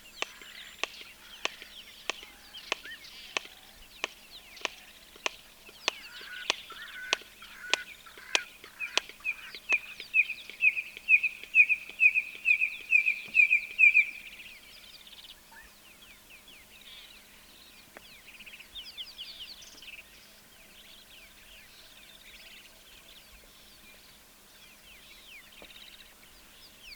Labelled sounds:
Red-crested Korhaan (Lophotis ruficrista)
- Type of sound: song